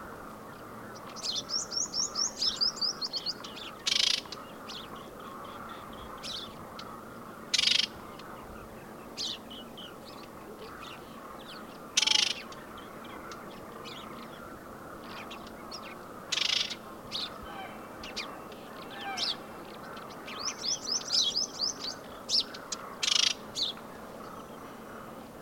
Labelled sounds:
Clamorous Reed Warbler (Acrocephalus stentoreus)
- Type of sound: call